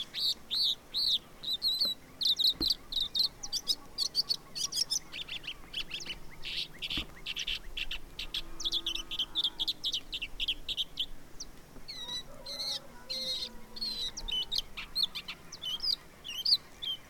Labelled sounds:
White-banded Mockingbird (Mimus triurus)
- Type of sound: song
- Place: Soldini, Rosario, Santa Fe, Argentina
- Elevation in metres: 40
- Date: 2022-09-24 18:49